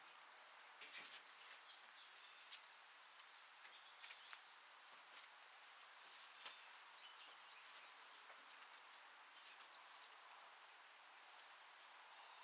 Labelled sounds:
MacGillivray's Warbler (Geothlypis tolmiei)
- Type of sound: call
- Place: Fort Collins, Larimer County, Colorado, United States
- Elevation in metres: 1600
- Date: 2016-08-24 07:30
- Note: A migrant in female/juvenile plumage calling from low riparian vegetation. Recording filtered for clarity